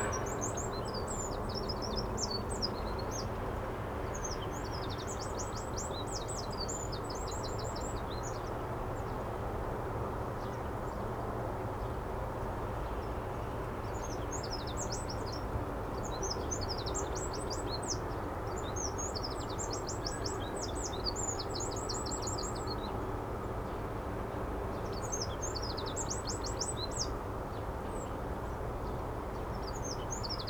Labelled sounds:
Eurasian Wren (Troglodytes troglodytes)
- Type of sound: song